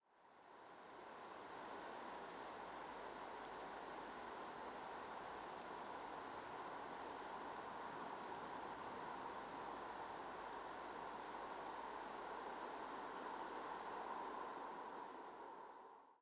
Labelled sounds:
Rustic Bunting (Emberiza rustica)
- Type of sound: nocturnal flight call
- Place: Robertsfors Ö, Robertsfors Municipality, Västerbottens län, Sweden
- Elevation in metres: 0
- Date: 2023-08-25 03:00